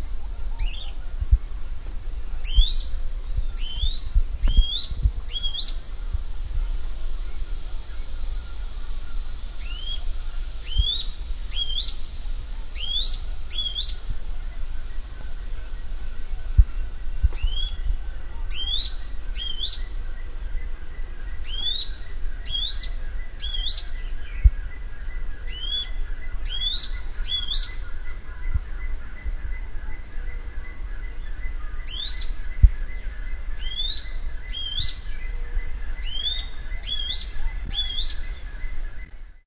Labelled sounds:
Grey-crowned Flatbill (Tolmomyias poliocephalus)
- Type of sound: day song?